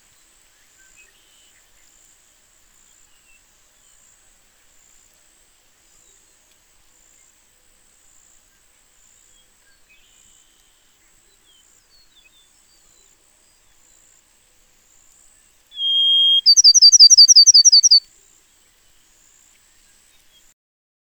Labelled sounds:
Bachman's Sparrow (Peucaea aestivalis)
- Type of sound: song